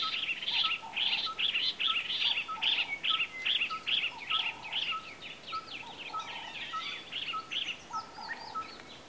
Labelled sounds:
Yellow-breasted Apalis (Apalis flavida)
- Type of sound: song
- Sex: female, male
- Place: Choma, Southern, Zambia
- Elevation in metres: 1400
- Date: 2015-02-11 09:00
- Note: Two adults (male and female) calling from within a dense thicket